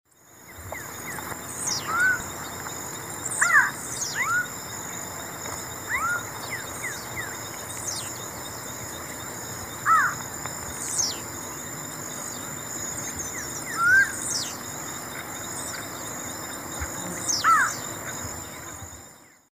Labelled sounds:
Barred Antshrike (Thamnophilus doliatus)
- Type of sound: call
- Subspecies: radiatus
- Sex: female
- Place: Madre de Dios: ca.13 km SW of Puerto Maldonado, Peru
- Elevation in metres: 200